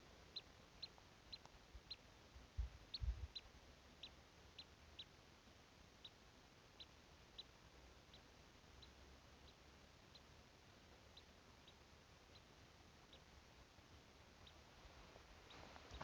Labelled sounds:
Cordilleran Canastero (Asthenes modesta)
- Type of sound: call
- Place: Pica (near Pena Blanca), Tamarugal, Tarapacá, Chile
- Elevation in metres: 3900
- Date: 2021-02-18 09:35